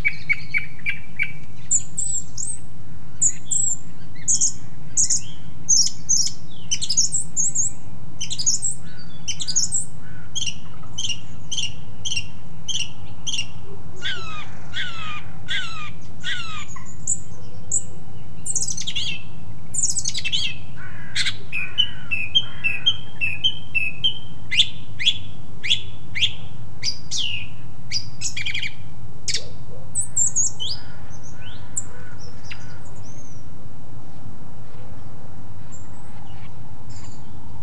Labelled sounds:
Song Thrush (Turdus philomelos)